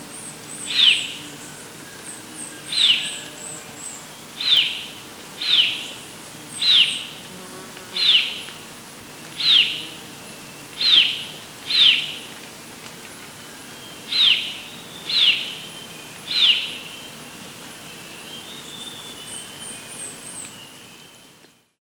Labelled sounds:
Turquoise Jay (Cyanolyca turcosa)
- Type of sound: call